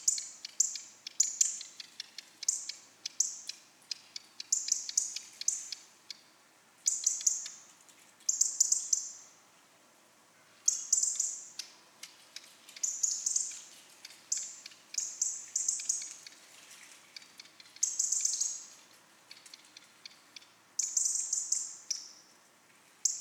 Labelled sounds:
European Robin (Erithacus rubecula)
- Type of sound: call